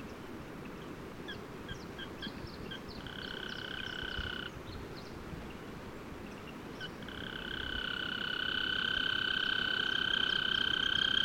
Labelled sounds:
Paramo Tapaculo (Scytalopus opacus)
- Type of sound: song